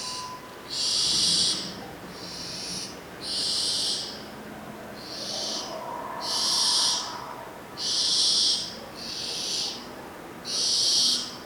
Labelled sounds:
Western Barn Owl (Tyto alba)